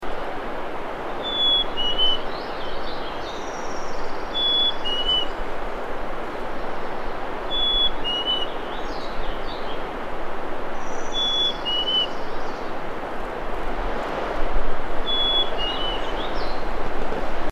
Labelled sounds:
Black-capped Chickadee (Poecile atricapillus)
- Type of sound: song
- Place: Nature Conservancy South Fork Preserve, San Miguel County, Colorado, United States
- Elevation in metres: 2500
- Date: 2014-06-25 09:20
- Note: Natural song (5 strophes), given from tall willow grove near boardwalk and observation platform